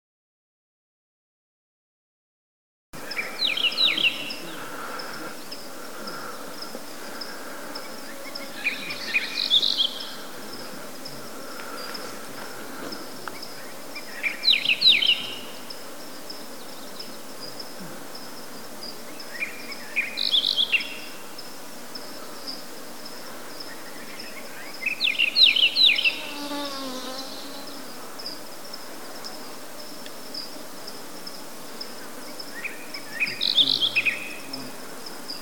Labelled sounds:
Hume's Wheatear (Oenanthe albonigra)
- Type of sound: song
- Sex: male
- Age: adult
- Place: Al Batinah South Governorate, Oman
- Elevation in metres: 380
- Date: 2022-03-07 08:30